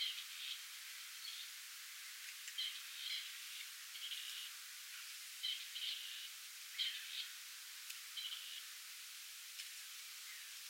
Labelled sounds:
Grey Partridge (Perdix perdix)